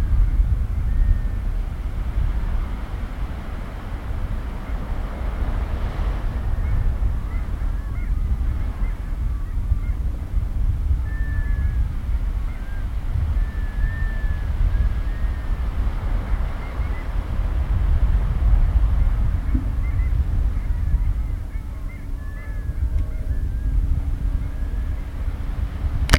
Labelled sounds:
Black Scoter (Melanitta americana)
- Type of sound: song